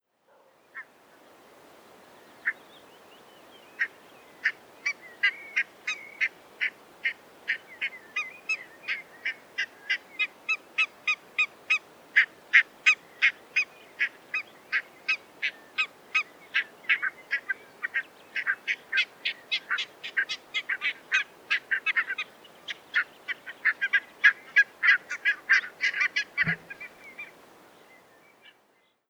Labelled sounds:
Barnacle Goose (Branta leucopsis)
- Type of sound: call
- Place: Orjaku, Hiiumaa vald, Hiiu maakond, Estonia
- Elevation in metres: 10
- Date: 2022-05-14 19:30